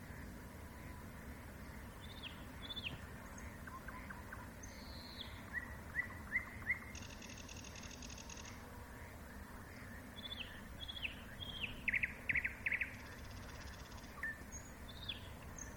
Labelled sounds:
Thrush Nightingale (Luscinia luscinia)
- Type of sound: song